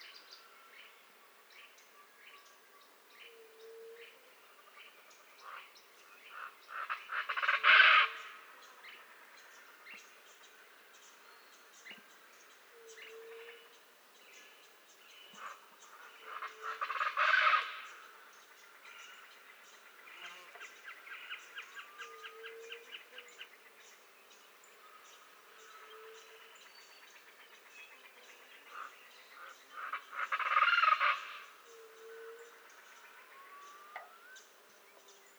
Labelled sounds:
Rufous-bellied Chachalaca (Ortalis wagleri)
- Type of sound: call